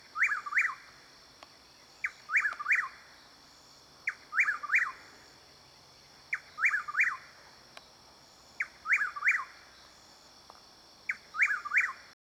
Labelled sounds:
Chuck-will's-widow (Antrostomus carolinensis)
- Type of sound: song
- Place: Hephzibah, GA, United States
- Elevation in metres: 90
- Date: 2012-05-23 18:07